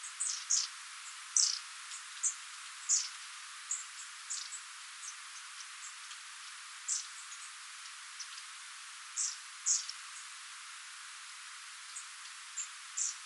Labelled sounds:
Long-tailed Tit (Aegithalos caudatus)